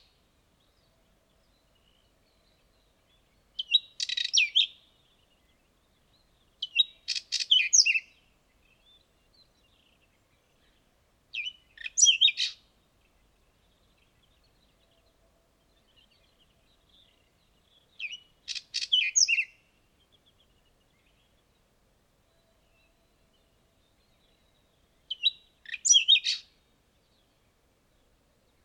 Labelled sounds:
Whinchat (Saxicola rubetra)
- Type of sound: song